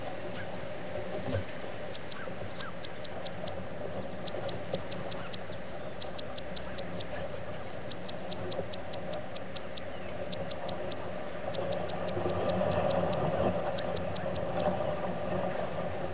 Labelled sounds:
Zitting Cisticola (Cisticola juncidis)
- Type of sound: call
- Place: Ribes Roges, VNG, Catalunya, Spain
- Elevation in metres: 0
- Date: 2022-11-11 07:25
- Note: Catalan Coast